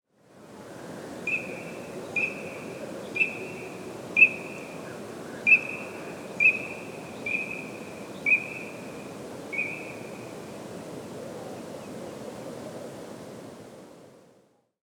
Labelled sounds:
Eurasian Teal (Anas crecca)
- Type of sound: call
- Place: Älvdalen Municipality, Dalarna County, Sweden
- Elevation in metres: 700
- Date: 2022-05-29 23:00